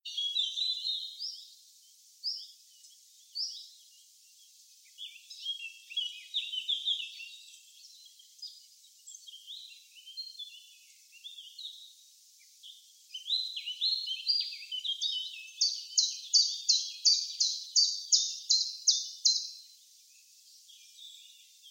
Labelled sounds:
Common Chiffchaff (Phylloscopus collybita)
- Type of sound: call, song
- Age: adult
- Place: Gornja Bebrina, Općina Garčin, Brodsko-posavska županija, Croatia
- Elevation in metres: 90
- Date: 2021-06-04 11:00
- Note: "sweoo" call plus a song